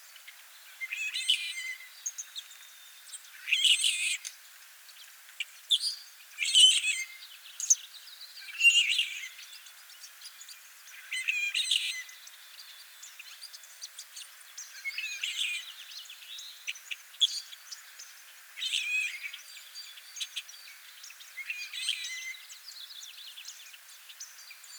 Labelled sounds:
Red-winged Blackbird (Agelaius phoeniceus)